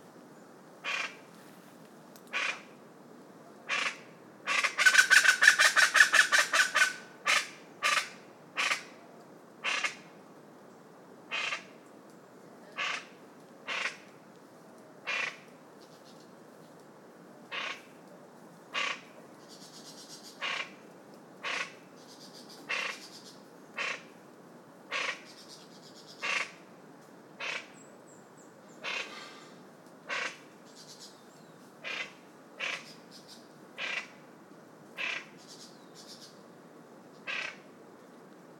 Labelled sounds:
Plain Chachalaca (Ortalis vetula)
- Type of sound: call